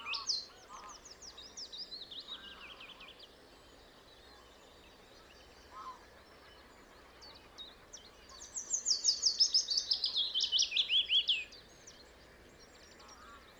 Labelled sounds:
Willow Warbler (Phylloscopus trochilus)
- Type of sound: song